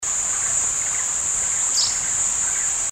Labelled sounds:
Two-barred Warbler (Phylloscopus plumbeitarsus)
- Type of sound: call
- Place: Kaeng Krachan National Park, Ban Krang, KM 15-18, Phetchaburi, Thailand
- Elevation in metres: 350
- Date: 2012-01-24
- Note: one bird moving across the canopy only called once before it flew off